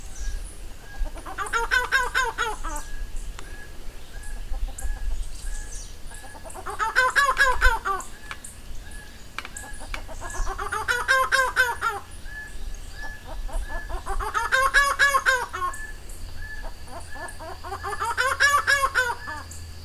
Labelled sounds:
Laughing Falcon (Herpetotheres cachinnans)
- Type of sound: song
- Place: Reserva do Setor Sítio de Recreio Caraíbas-Goiânia, Goiás, Brazil
- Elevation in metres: 750
- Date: 2024-02-06 16:36